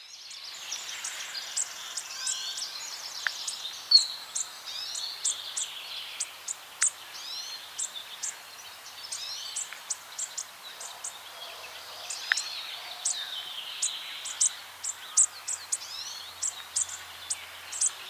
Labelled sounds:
American Bushtit (Psaltriparus minimus)
- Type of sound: call
- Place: Mt. Tabor Park, Portland, Multnomah County, Oregon, United States
- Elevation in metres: 190
- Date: 2018-04-19 14:40